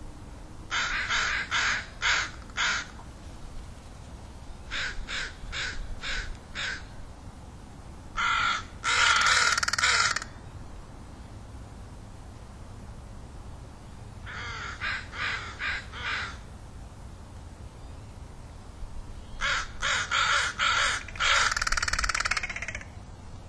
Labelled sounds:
American Crow (Corvus brachyrhynchos)
- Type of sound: call